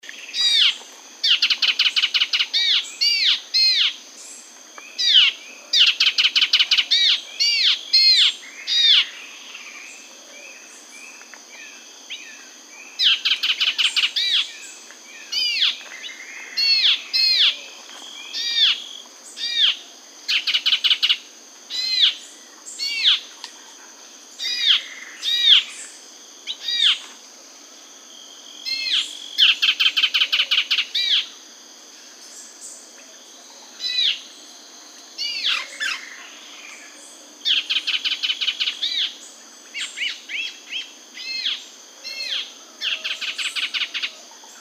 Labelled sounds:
Tawny-faced Gnatwren (Microbates cinereiventris)
- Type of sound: call
- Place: Tunnel near Tarapoto, San Martin, Peru
- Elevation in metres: 1100
- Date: 2009-12-24 09:10